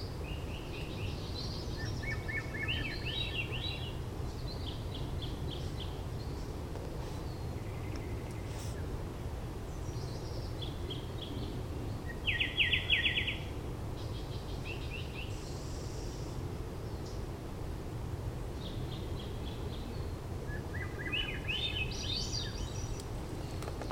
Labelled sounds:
Swainson's Thrush (Catharus ustulatus)
- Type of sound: song